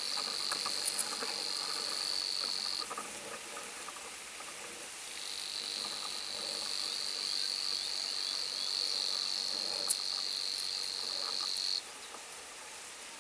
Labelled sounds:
Savi's Warbler (Locustella luscinioides)